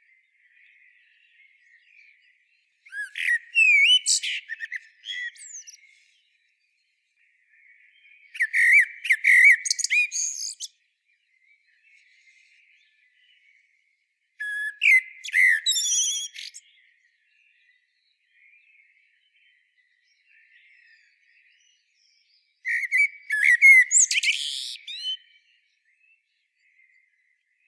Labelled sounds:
Common Blackbird (Turdus merula)
- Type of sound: song